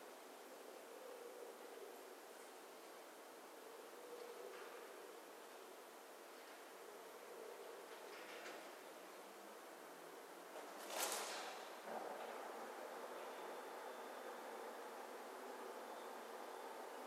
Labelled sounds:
Hooded Crow (Corvus cornix)